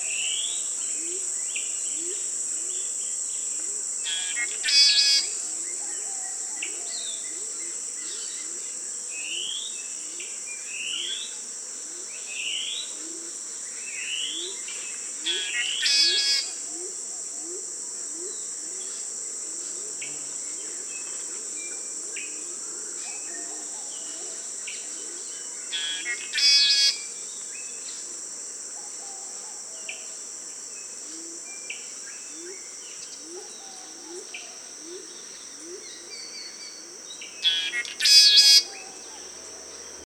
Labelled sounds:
Spangled Drongo (Dicrurus bracteatus)
- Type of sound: call